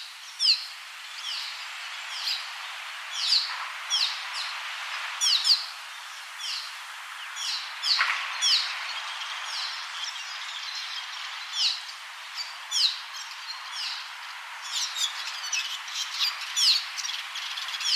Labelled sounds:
Cave Swallow (Petrochelidon fulva)
- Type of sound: call